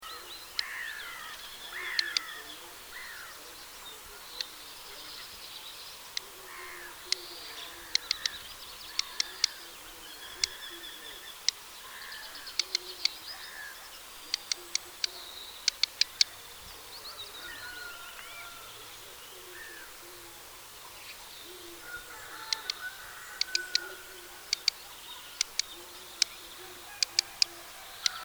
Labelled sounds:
Black Redstart (Phoenicurus ochruros)
- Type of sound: call
- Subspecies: gibraltariensis
- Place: Janowica village, Poland
- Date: 2011-04-25 11:00